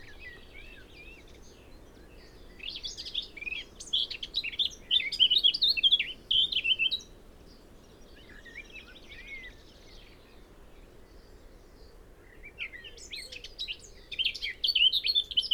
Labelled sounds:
Eurasian Blackcap (Sylvia atricapilla)
- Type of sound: call, song
- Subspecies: atricapilla
- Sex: male
- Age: adult
- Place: Ryedale District (near West Lutton), North Yorkshire, England, United Kingdom
- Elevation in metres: 100
- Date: 2021-05-21 06:38
- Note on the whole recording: Blackcap song ... dpa 4060s in parabolic to MixPre3 ... not edited ... background noise ... two birds